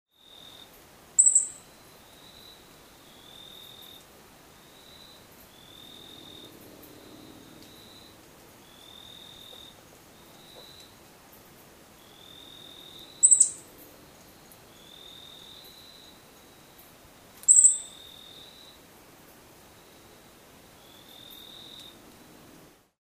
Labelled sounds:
Asian Stubtail (Urosphena squameiceps)
- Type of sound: call
- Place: Xiangtian Pond, Yangmingshan National Park, Taiwan
- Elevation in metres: 800
- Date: 2009-11-06 08:45